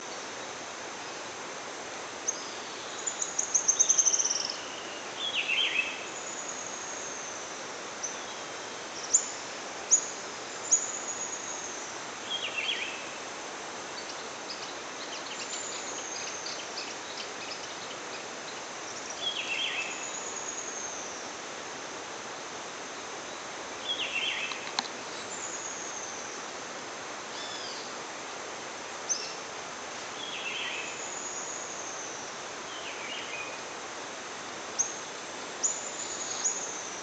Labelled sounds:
Crested Spinetail (Cranioleuca subcristata)
- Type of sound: song
- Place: Santa María, Boyacá, Colombia
- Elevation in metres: 750
- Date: 2016-06-27 07:30